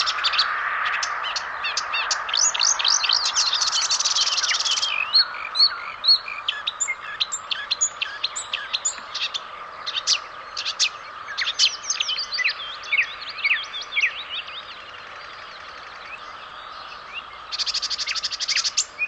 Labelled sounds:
Marsh Warbler (Acrocephalus palustris)
- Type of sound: song